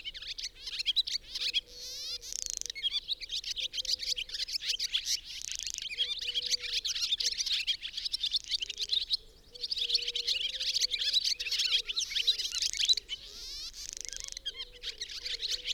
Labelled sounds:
Barn Swallow (Hirundo rustica)